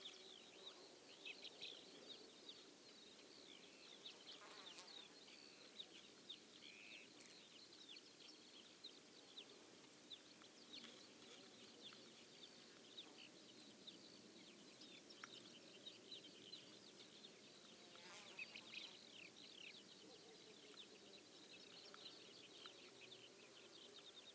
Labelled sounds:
Isabelline Wheatear (Oenanthe isabellina)